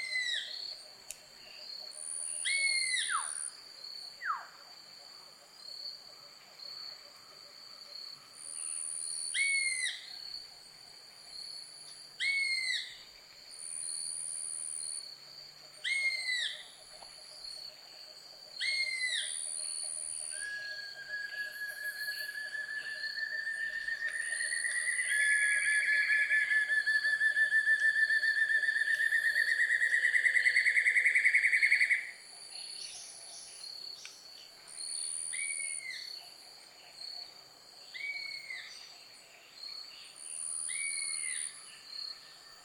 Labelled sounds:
Black-and-yellow Broadbill (Eurylaimus ochromalus)